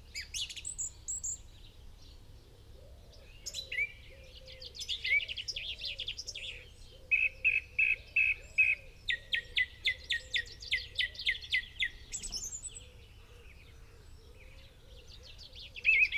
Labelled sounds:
Song Thrush (Turdus philomelos)
- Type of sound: song